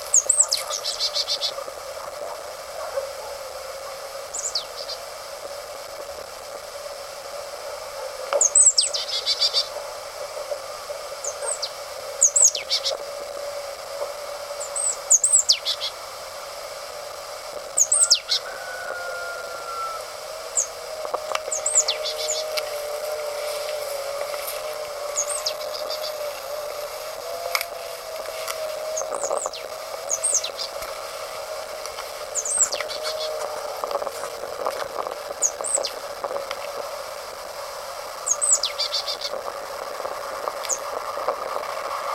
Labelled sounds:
Marsh Tit (Poecile palustris)
- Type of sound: call